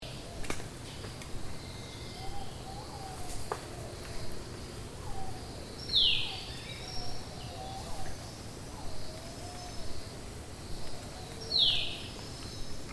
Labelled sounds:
Thick-billed Green Pigeon (Treron curvirostra)
- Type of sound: song
- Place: Protection forest, second point count on forest interior, Laos university demostration forest, Vientiane Prefecture, Laos
- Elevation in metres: 360
- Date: 2018-11-08 06:30
- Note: Same maleas XC497021 but 7 minutes later